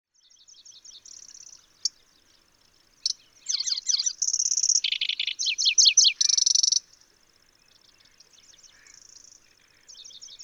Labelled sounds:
Pallas's Grasshopper Warbler (Helopsaltes certhiola)
- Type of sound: song
- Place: Protoka Srednyaya Field Station, Buryatia, Russian Federation
- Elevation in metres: 460
- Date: 2017-06-17 14:00